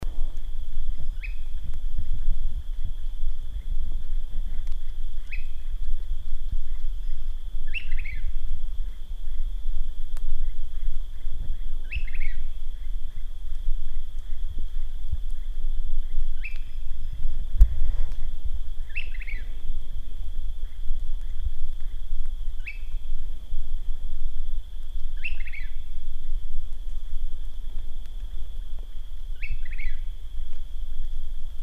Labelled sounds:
Brown-crested Flycatcher (Myiarchus tyrannulus)
- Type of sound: dawn song
- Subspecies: tyrannulus
- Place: Salta: Gallinato, 1370 m, Argentina
- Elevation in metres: 1370
- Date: 2015-11-03 05:56